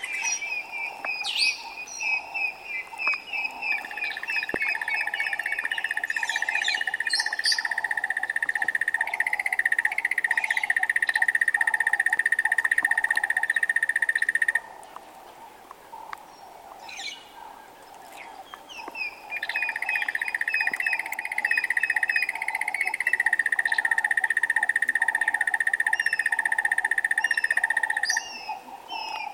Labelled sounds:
Crested Barbet (Trachyphonus vaillantii)
- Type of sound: call